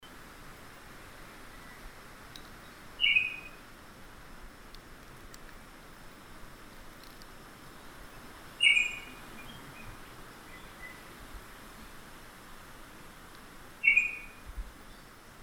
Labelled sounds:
White-bellied Honeyeater (Glycifohia notabilis)
- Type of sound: call
- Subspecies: notabilis
- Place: Pic Santo Trek, Sanma Province, Vanuatu
- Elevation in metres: 800
- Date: 2015-08-26 10:00